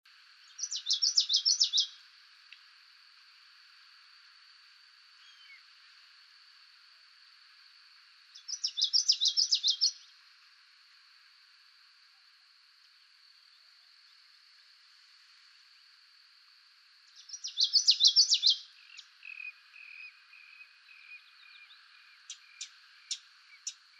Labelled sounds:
Common Yellowthroat (Geothlypis trichas)
- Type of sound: call, song
- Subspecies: modesta
- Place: Estero El Soldado, San Carlos, Guaymas, Sonora, Mexico
- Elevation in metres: 0
- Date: 2018-05-08 05:45
- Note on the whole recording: in 2-3 m mangroves, Estero El Soldado; subspecies based on habitat/distribution, but not sure versus nearby, interior chryseola, as to what is going on